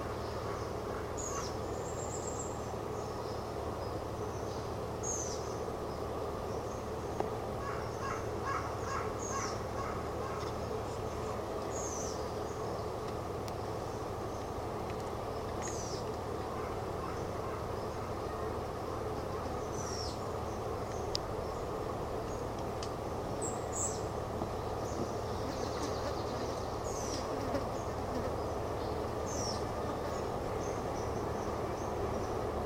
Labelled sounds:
Buff-faced Pygmy Parrot (Micropsitta pusio)
- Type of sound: generator
- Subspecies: pusio
- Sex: female, male
- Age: juvenile
- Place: Walindi Plantation Resort, West New Britain Province, Papua New Guinea
- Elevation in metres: 0
- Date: 2018-07-13 13:00
- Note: Foraging on a mossy trunk by cabin 2, great views